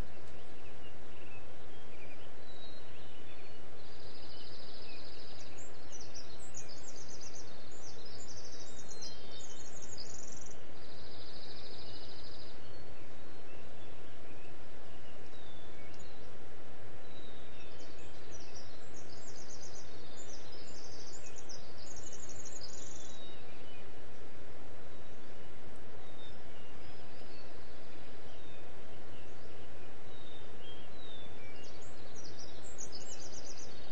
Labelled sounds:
Pacific Wren (Troglodytes pacificus)
- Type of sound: song